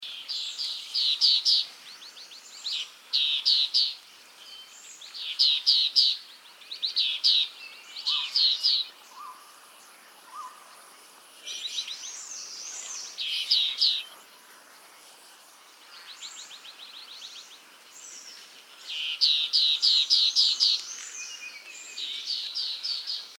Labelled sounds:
Nepal Fulvetta (Alcippe nipalensis)
- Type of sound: call
- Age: adult
- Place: Gyelpozhing, Mongar, Bhutan
- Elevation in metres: 1500
- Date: 2023-04-27 08:30
- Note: Editing to remove low level noise